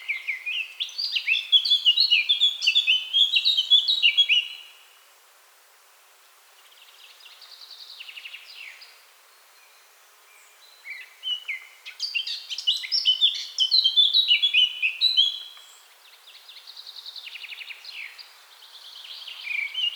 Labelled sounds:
Eurasian Blackcap (Sylvia atricapilla)
- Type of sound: song